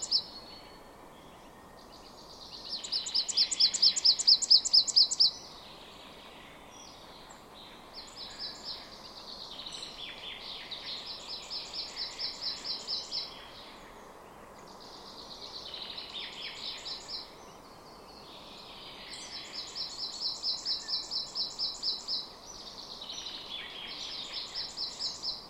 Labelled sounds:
Coal Tit (Periparus ater)
- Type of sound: song